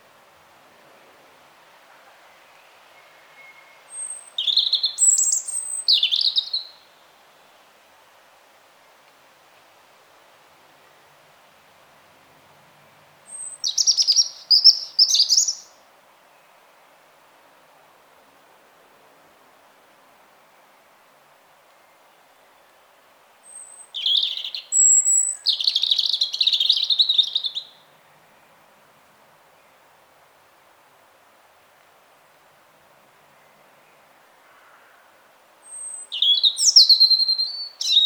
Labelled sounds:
European Robin (Erithacus rubecula)
- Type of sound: song